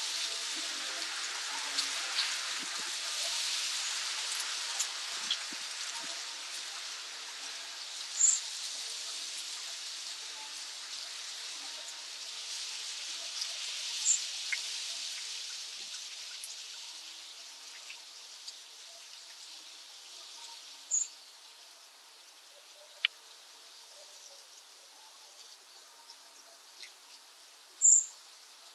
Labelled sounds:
Common Blackbird (Turdus merula)
- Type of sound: call